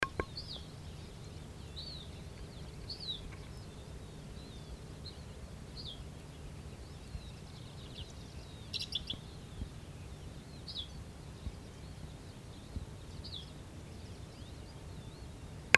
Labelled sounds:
Greater Short-toed Lark (Calandrella brachydactyla)
- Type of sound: call
- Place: L'Alt Empordà (near Mollet de Peralada), Girona, Catalonia, Spain
- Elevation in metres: 50
- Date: 2014-06-07 10:30